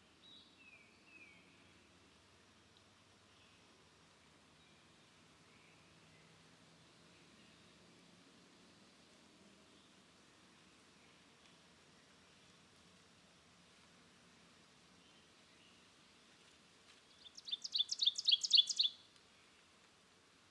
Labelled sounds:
Ovenbird (Seiurus aurocapilla)
- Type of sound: song